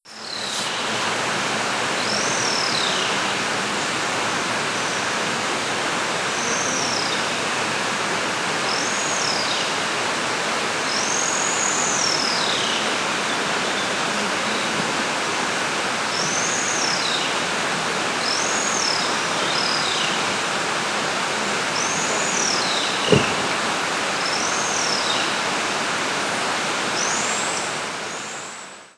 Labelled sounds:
Greater Sooty Owl (Tyto tenebricosa)
- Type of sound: call
- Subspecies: tenebricosa
- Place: Healesville, Victoria, Australia
- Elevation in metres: 550
- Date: 2016-03-03 22:30